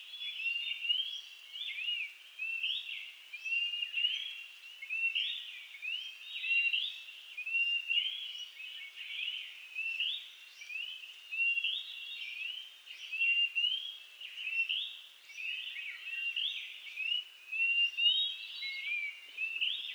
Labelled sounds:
Greater Pewee (Contopus pertinax)
- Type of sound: dawn song